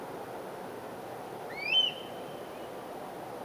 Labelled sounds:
Eurasian Stone-curlew (Burhinus oedicnemus)
- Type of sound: nocturnal flight call
- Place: Saint-Rambert-d'Albon, Drôme, Auvergne-Rhône-Alpes, France
- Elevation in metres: 160
- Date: 2020-03-28 22:30